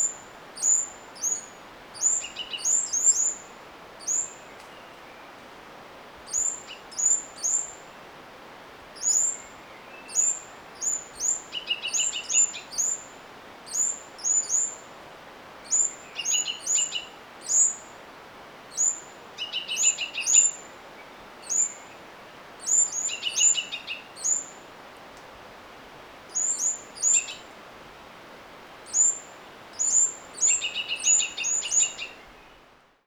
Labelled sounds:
Madeira Firecrest (Regulus madeirensis)
- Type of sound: alarm call